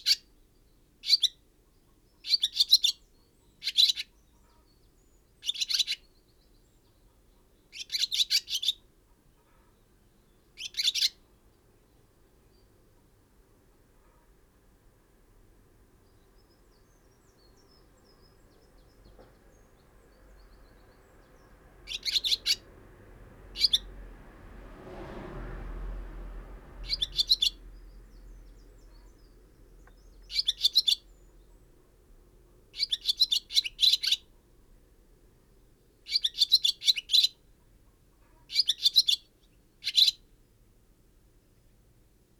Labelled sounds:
Barn Swallow (Hirundo rustica)
- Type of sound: song